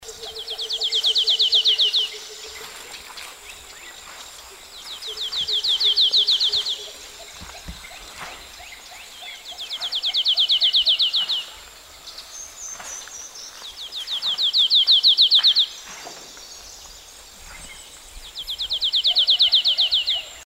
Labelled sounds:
Rand's Warbler (Randia pseudozosterops)
- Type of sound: song
- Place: Andasibe, Perinet, Toamasina, Madagascar
- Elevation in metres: 950
- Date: 2013-12-20 10:00